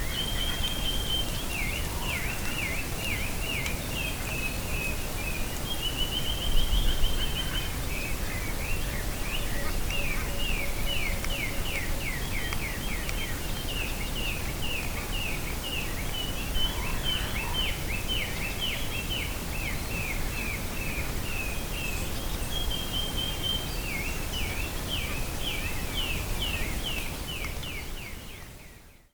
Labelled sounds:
Bearded Scrub Robin (Cercotrichas quadrivirgata)
- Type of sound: song